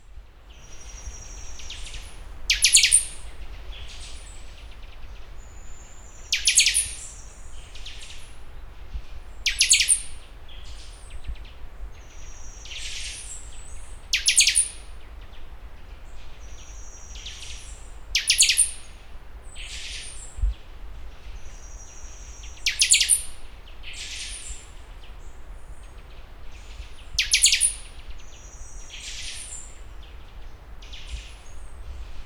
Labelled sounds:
Buffy-fronted Seedeater (Sporophila frontalis)
- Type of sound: song